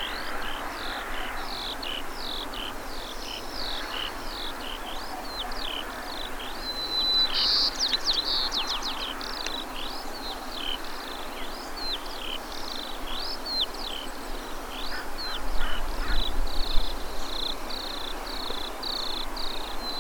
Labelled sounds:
Eurasian Skylark (Alauda arvensis)
- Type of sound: song